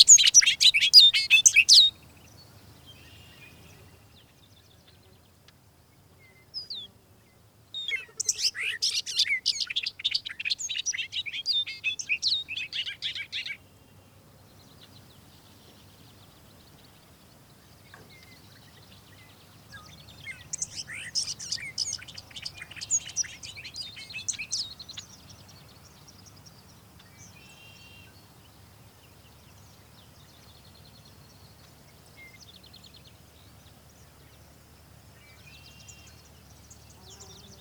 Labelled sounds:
Bobolink (Dolichonyx oryzivorus)
- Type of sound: song